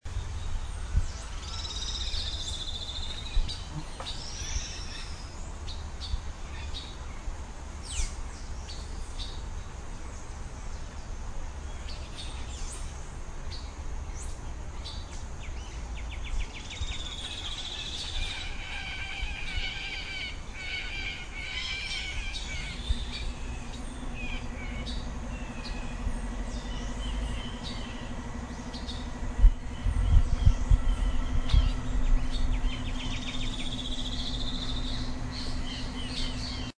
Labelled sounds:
Cinereous Becard (Pachyramphus rufus)
- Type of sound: song
- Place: Belém, state of Pará, Brazil
- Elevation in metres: 40
- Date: 2006-07-23 07:45